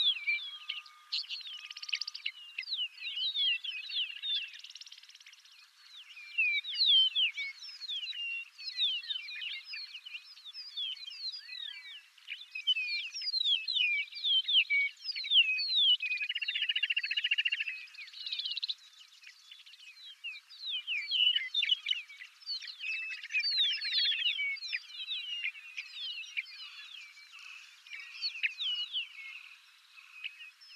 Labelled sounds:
Western Meadowlark (Sturnella neglecta)